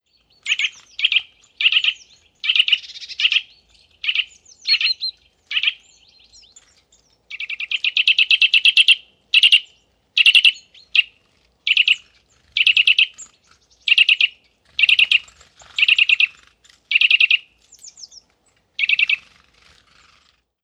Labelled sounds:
Eurasian Nuthatch (Sitta europaea)
- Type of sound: call, wing flutter
- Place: Bådahällan, Umeå Municipality, Västerbotten County, Sweden
- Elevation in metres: 0
- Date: 2023-01-20 10:00